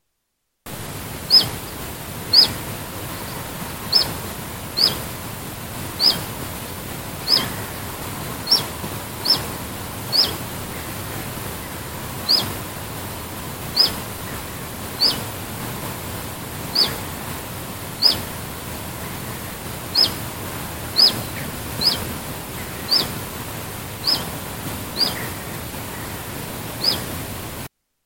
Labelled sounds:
Common Chiffchaff (Phylloscopus collybita)
- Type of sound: call, sweeoo call
- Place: Tidaholm Municipality, Västra Götalands län, Sweden
- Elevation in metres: 150
- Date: 2019-09-22 08:30